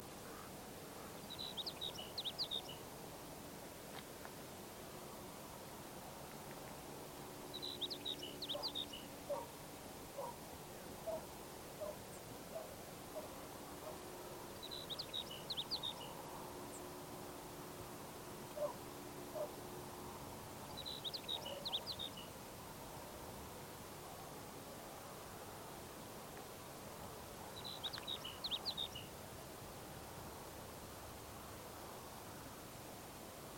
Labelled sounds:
Bell's Sparrow (Artemisiospiza belli)
- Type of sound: song
- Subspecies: canescens
- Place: Nebeker Ranch, north side, Los Angeles County, California, United States
- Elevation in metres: 750
- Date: 2014-02-15 08:28
- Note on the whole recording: Natural vocalizations. Recorded in sage scrub on the north side of Ave. B and east of 60th West. Seen well; clearly canescens. Many canescens Bell's sparrows were singing in this area around this time. A dog is also audible. Equipment: Olympus LS-10S with a Sennheiser MKE-400 short shotgun microphone. Modifications to the file: cropped at both ends and amplified by a factor of two